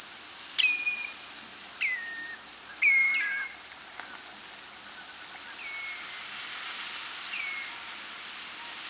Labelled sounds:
Common Redshank (Tringa totanus)
- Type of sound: call
- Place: Nordfriesland (near Reußenköge), Schleswig-Holstein, Germany
- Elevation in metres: 0
- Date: 2018-09-16 20:30